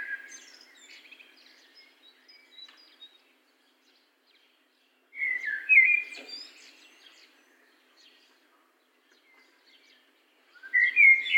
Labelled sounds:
Common Blackbird (Turdus merula)